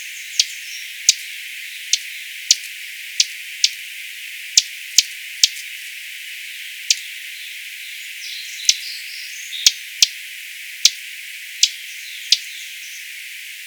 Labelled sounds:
Dusky Warbler (Phylloscopus fuscatus)
- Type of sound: call